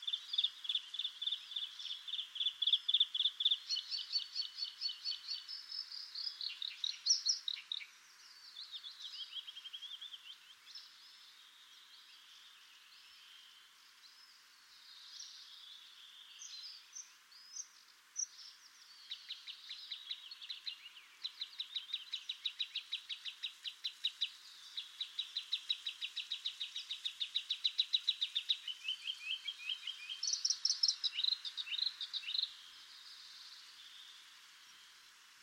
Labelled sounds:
Bluethroat (Luscinia svecica)
- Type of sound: song